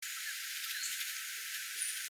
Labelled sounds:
White-winged Cotinga (Xipholena atropurpurea)
- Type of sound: wing sound
- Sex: male
- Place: RPPN Estação Veracel, Porto Seguro, Bahia, Brazil
- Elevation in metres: 90
- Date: 2015-08-22 07:00
- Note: FCF01500 - Fonoteca Casa da Floresta